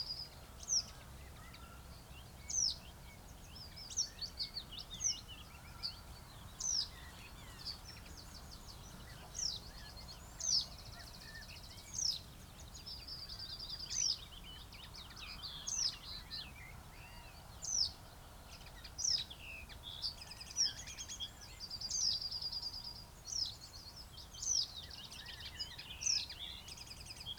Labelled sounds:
Western Yellow Wagtail (Motacilla flava)